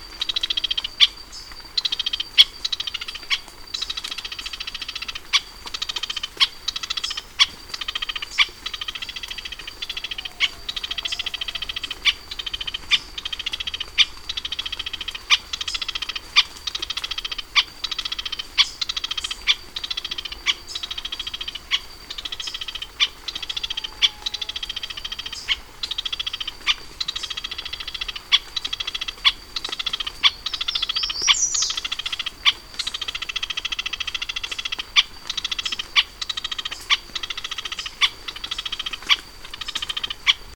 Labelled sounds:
Rufous-capped Spinetail (Synallaxis ruficapilla)
- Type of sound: song